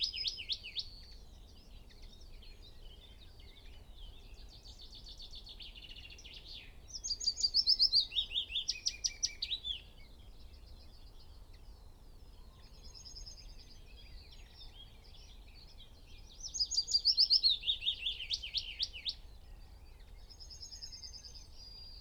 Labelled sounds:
Willow Warbler (Phylloscopus trochilus)
- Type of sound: song